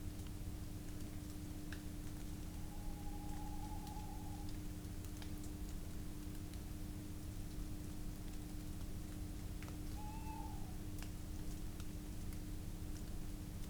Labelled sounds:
Tawny Owl (Strix aluco)
- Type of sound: call
- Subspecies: aluco
- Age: adult
- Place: Ryedale District, (near Helperthorpe), North Yorkshire, England, United Kingdom
- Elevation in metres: 90
- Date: 2020-11-29 04:32
- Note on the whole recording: Tawny owl call ... dpa 4060s clipped to bag to Zoom F6 in crook of tree ... background noise from ... active farm ... rain ... rain drops ... etc ... taken from extended recording